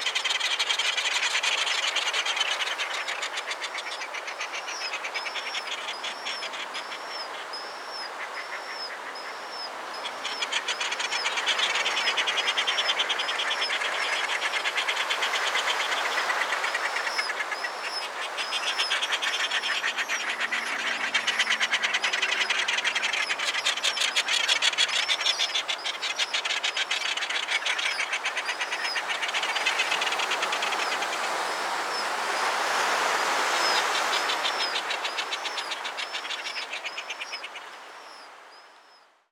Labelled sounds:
Inca Tern (Larosterna inca)
- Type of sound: song